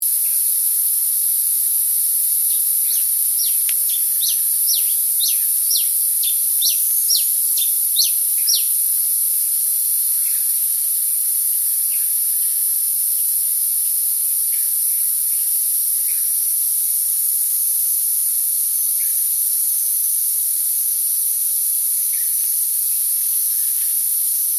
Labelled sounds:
Red Pileated Finch (Coryphospingus cucullatus)
- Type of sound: song
- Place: Parque Provincial Araucaria, San Pedro, Misiones, Argentina
- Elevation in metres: 550
- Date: 2016-12-02 09:00
- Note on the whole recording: About 25ft away up in a tree. Amplified and high pass filter with Audacity